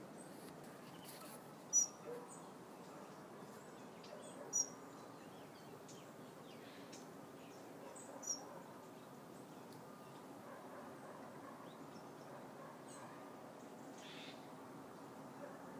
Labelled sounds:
Dunnock (Prunella modularis)
- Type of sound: call